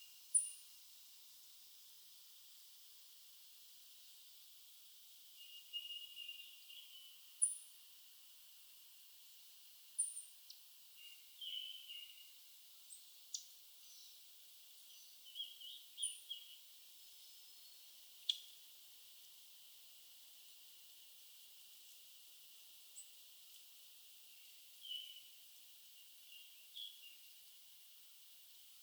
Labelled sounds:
Ovenbird (Seiurus aurocapilla)